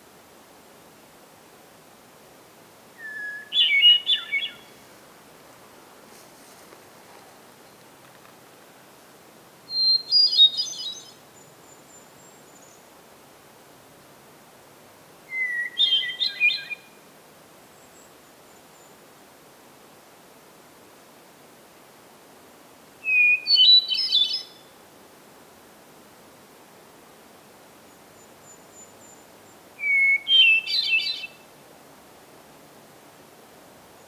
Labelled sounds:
Hermit Thrush (Catharus guttatus)
- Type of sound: song